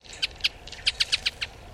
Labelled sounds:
Brambling (Fringilla montifringilla)
- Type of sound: flight call
- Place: Frankfurt am Main, Darmstadt, Hessen, Germany
- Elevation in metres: 190
- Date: 2018-11-15 10:30
- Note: Perched (first 2 call notes) bird taking off (last 5 call notes). Background: clicking noise from high-voltage transmission line overhead